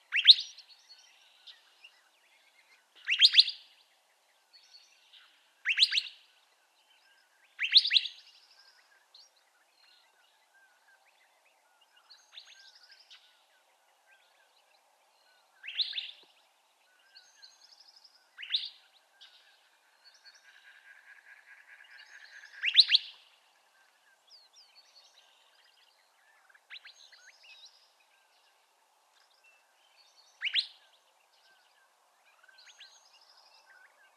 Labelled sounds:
Curve-billed Thrasher (Toxostoma curvirostre)